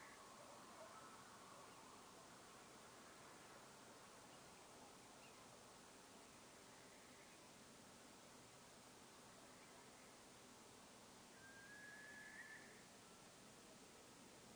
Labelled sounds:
Western Barn Owl (Tyto alba)
- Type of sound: call